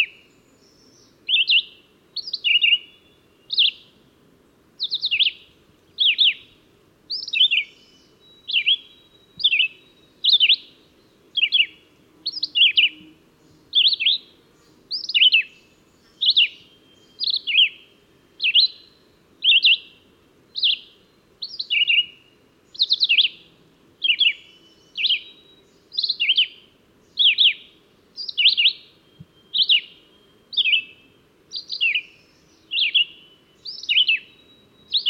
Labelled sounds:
Red-eyed Vireo (Vireo olivaceus)
- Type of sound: song